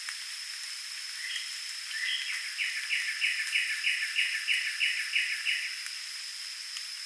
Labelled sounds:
Northern Cardinal (Cardinalis cardinalis)
- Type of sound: call
- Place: Hendrix Habitat - Fairview, Williamson County, Tennessee, United States
- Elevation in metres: 260
- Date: 2020-06-23 04:30
- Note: Recorded unattended with AudioMoth